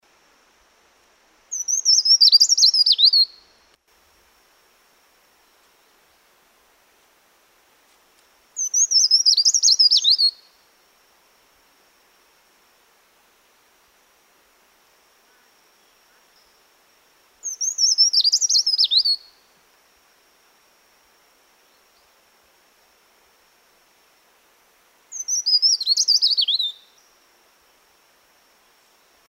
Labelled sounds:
Scaly-breasted Cupwing (Pnoepyga albiventer)
- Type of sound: song
- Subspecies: albiventer
- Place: Gonphu, Manas National Park, Zhemgang, Bhutan
- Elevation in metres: 850
- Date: 2012-11-12 10:30
- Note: Bird in thick slope understory next to the road